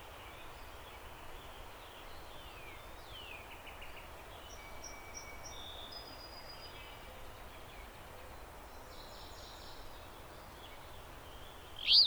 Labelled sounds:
Alder Flycatcher (Empidonax alnorum)
- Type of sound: call